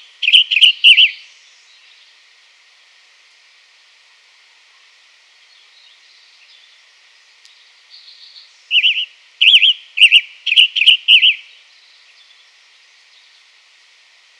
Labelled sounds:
Flame-colored Tanager (Piranga bidentata)
- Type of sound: song